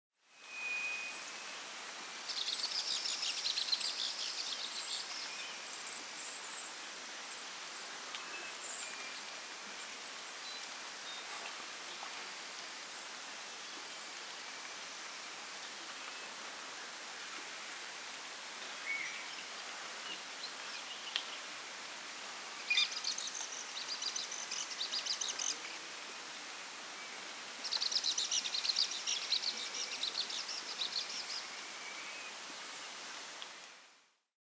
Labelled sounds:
Mountain Swiftlet (Aerodramus hirundinaceus)
- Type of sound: flight call
- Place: Mananda ridge, upper Hegigio R basin, Hela Prov, Papua New Guinea
- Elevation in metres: 1915
- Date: 2013-08-20 10:00